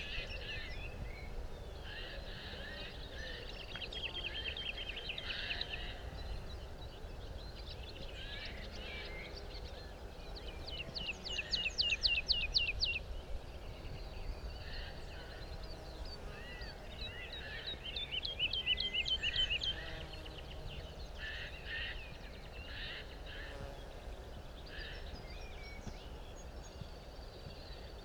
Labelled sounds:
Woodlark (Lullula arborea)
- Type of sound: song